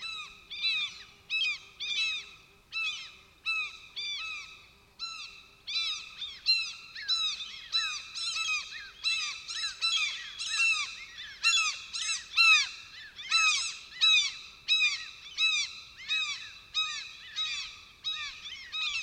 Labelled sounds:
Common Gull (Larus canus)